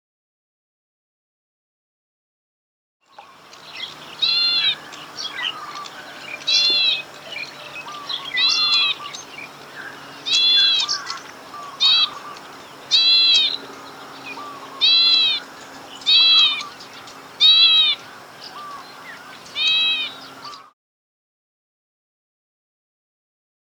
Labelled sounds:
Yellow-bellied Prinia (Prinia flaviventris)
- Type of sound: call
- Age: adult
- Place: Tambon Lam Pho, Amphoe Bang Bua Thong, Chang Wat Nonthaburi, Thailand
- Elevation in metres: 0
- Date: 2021-01-20 09:30